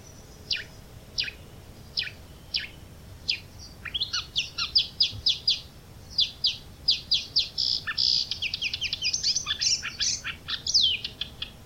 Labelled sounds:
Marsh Warbler (Acrocephalus palustris)
- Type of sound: song